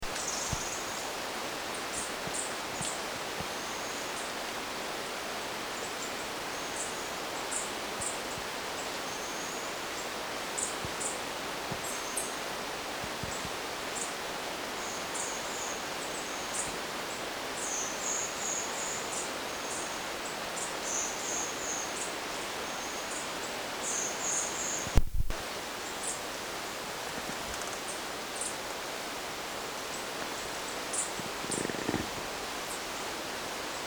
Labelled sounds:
Grey-crowned Tetraka (Xanthomixis cinereiceps)
- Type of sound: call
- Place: Ranomafana National Park, Madagascar
- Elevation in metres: 950
- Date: 1993-10-20
- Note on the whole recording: Previously published on AVoCet as AV10336. Certainty: slightly less than 100%. ID determined by: seen, but Crossleyia xanthophrys also present and gives similar high-pitched call; believed in field to be primarily former calling and this appears borne out in inspection of spectrograms and comparison with knowns. GPS: Google Earth. Habitat: very thick guava vegetation